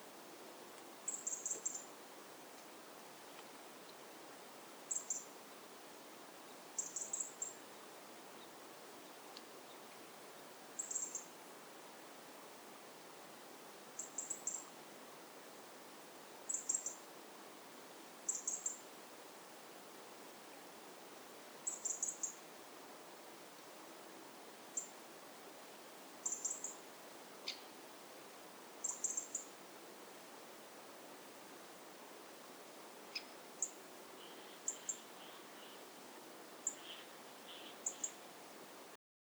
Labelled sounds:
European Robin (Erithacus rubecula)
- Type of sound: call